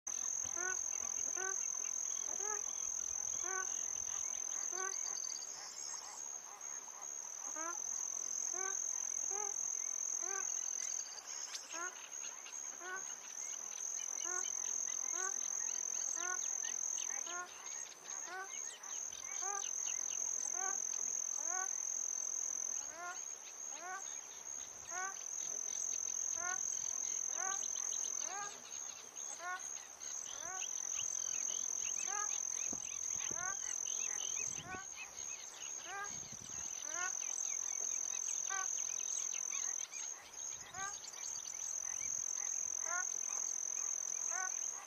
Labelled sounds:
Western Swamphen (Porphyrio porphyrio)
- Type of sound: call
- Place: brazo del este, sevilla, andalucía, Spain
- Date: 2016-03-29